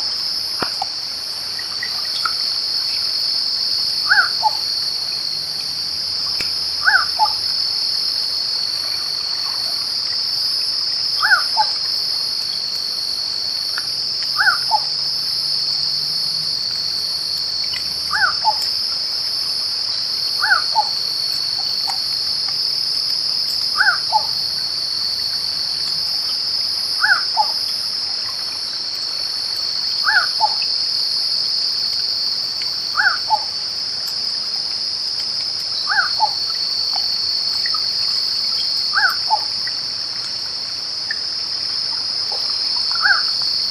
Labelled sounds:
Sungrebe (Heliornis fulica)
- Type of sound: song